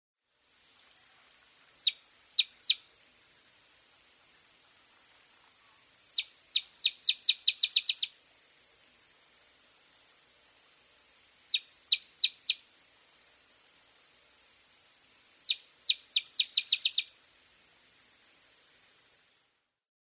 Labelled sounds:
Rufous-winged Sparrow (Peucaea carpalis)
- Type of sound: song
- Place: Chino Canyon access, Pima County, Arizona, United States
- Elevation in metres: 1100
- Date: 2022-02-08 12:44